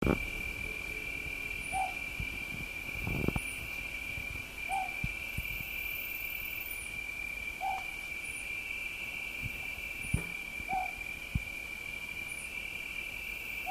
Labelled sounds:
Long-whiskered Owlet (Xenoglaux loweryi)
- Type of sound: song
- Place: ACP Abra Patricia-Alto Nieva, San Martín, Peru
- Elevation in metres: 2330
- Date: 2008-05-19 18:30